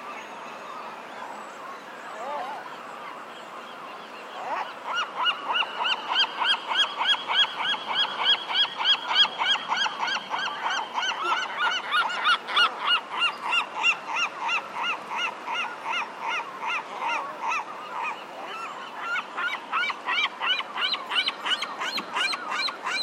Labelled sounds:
Western Gull (Larus occidentalis)